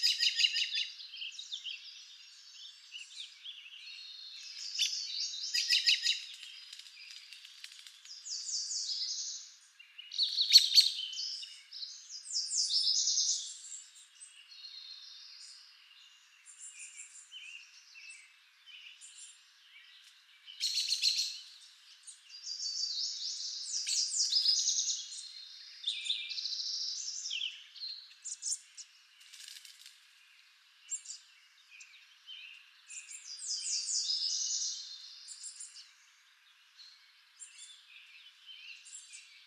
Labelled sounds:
American Robin (Turdus migratorius)
- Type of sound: call